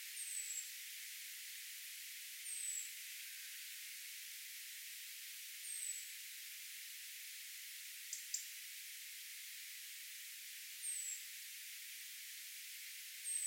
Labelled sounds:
European Robin (Erithacus rubecula)